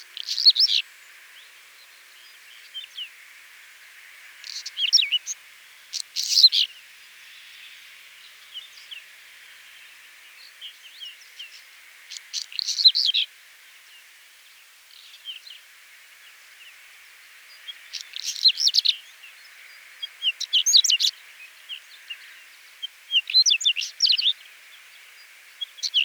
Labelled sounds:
Whinchat (Saxicola rubetra)
- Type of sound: song